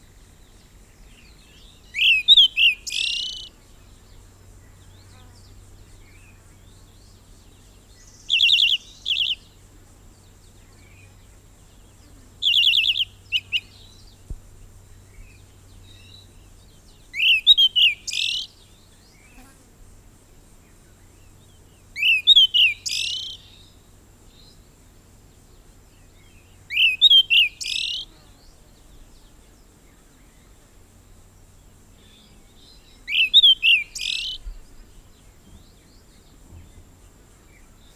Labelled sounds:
Kurrichane Thrush (Turdus libonyana)
- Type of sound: song